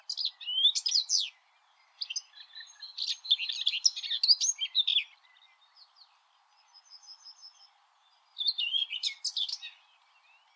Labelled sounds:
Common Whitethroat (Curruca communis)
- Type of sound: song
- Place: Oder-Spree (near Storkow), Brandenburg, Germany
- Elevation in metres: 40
- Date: 2022-04-29 05:37